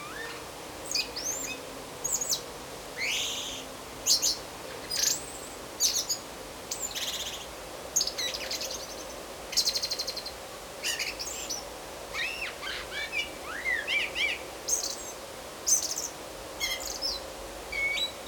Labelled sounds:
Common Blackbird (Turdus merula)
- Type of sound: subsong